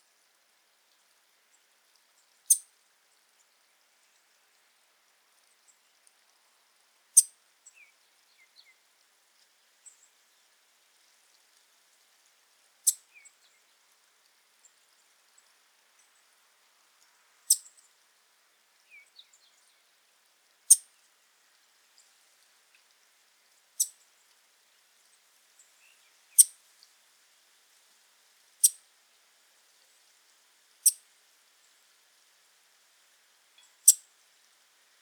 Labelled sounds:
Bananaquit (Coereba flaveola)
- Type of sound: call